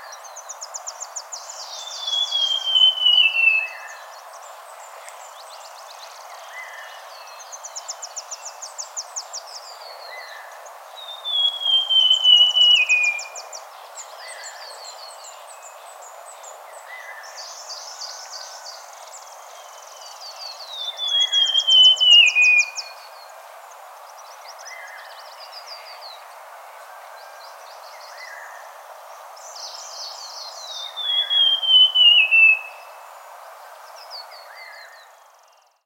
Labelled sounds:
Grey Sibia (Heterophasia gracilis)
- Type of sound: song